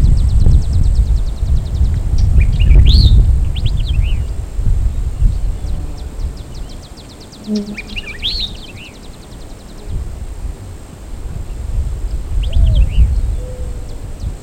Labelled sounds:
White-eyed Vireo (Vireo griseus)
- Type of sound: song